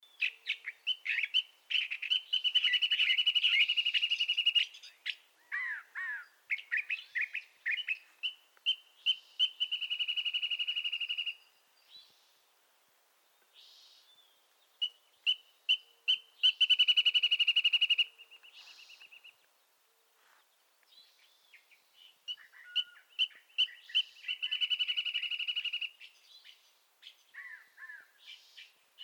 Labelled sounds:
Wrentit (Chamaea fasciata)
- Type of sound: song
- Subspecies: henshawi
- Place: Santa Ana River Valley, San Bernardino Mountains, United States
- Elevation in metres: 1900
- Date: 2001-06-03 05:45